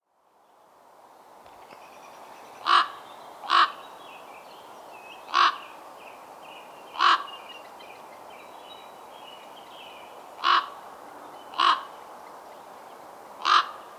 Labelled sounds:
Northern Raven (Corvus corax)
- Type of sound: call, flight call
- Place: Coombe Country park, Coventry, Warwickshire, England, United Kingdom
- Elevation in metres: 80
- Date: 2021-05-04 19:48
- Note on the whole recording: Strong wind